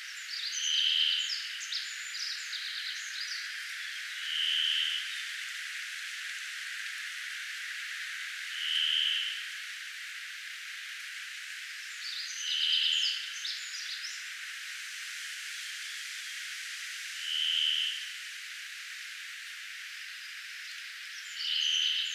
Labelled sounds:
Olive-backed Pipit (Anthus hodgsoni)
- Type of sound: song